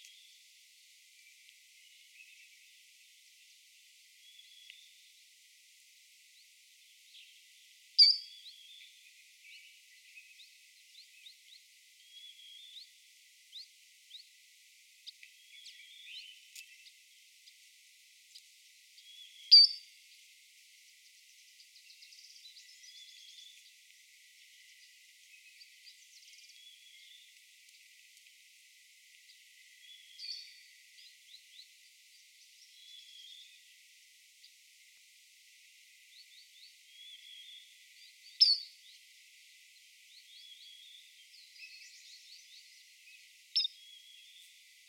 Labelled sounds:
Three-banded Plover (Charadrius tricollaris)
- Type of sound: call